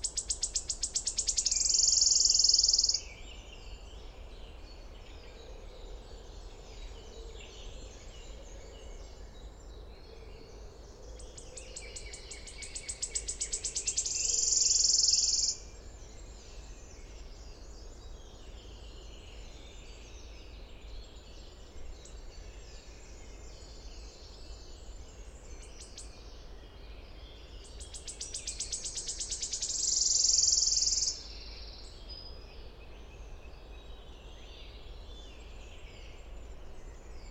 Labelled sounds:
Wood Warbler (Phylloscopus sibilatrix)
- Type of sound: song